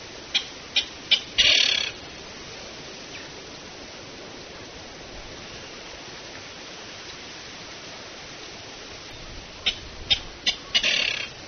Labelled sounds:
King Rail (Rallus elegans)